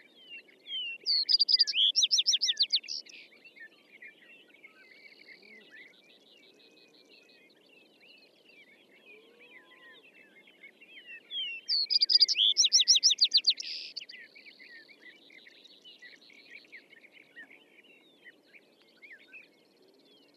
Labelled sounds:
Vesper Sparrow (Pooecetes gramineus)
- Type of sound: song